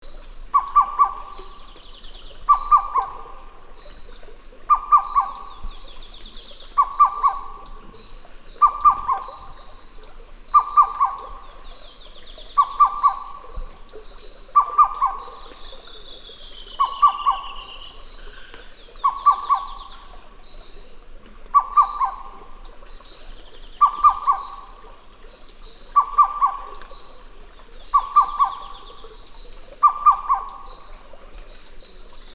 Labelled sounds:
Madagascar Cuckoo (Cuculus rochii)
- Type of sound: song
- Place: Moramanga, Toamasina, Madagascar
- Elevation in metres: 950
- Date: 2010-11-20 09:00